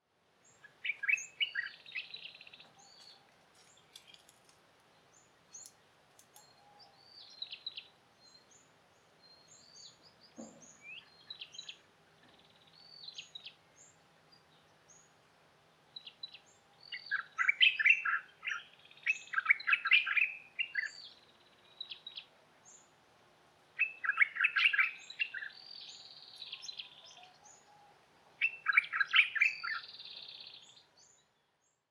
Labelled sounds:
Stripe-throated Bulbul (Pycnonotus finlaysoni)
- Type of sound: song
- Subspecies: eous
- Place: Nong Pen (track north), Vientiane Prefecture, Laos
- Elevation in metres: 180
- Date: 2024-02-20 07:30